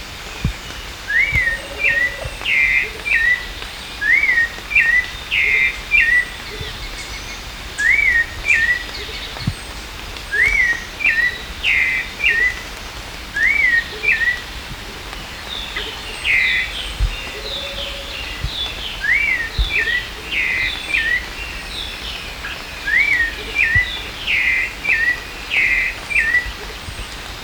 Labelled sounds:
Clay-colored Thrush (Turdus grayi)
- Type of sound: song